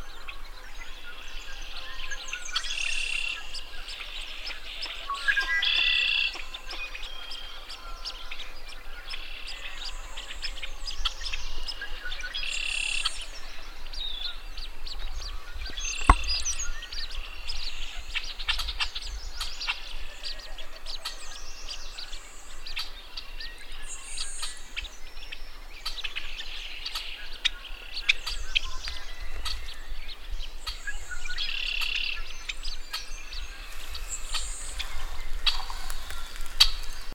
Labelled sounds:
Blåvingeand (Anas discors)
- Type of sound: call